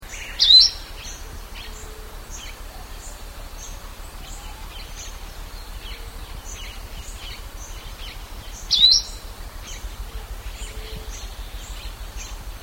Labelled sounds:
Forest Elaenia (Myiopagis gaimardii)
- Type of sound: call
- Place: Bolivia Serranía Bellavista, La Paz 1250 -, Bolivia
- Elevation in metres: 1650
- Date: 1997-08-31 7:14